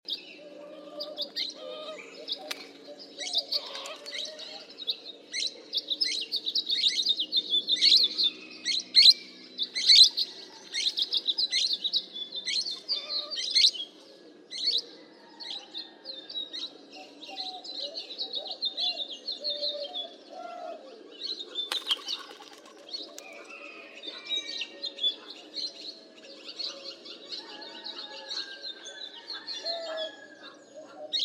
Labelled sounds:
White-winged Dove (Zenaida asiatica)
- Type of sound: call, song
- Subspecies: mearnsi
- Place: Alamos, Sonora, Mexico
- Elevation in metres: 300
- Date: 2019-04-17 06:02
- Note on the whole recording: interaction calls between doves, e.g., after 0:44, 0:56, and 1:19, some of the loudest I have ever gotten of these calls, but the zoo of an urban environment and loud other species are problems; regular song in the second half; some more single-note interactions at 3:37 and 3:45, and more loud ones after 3:56; interval shortened at 3:56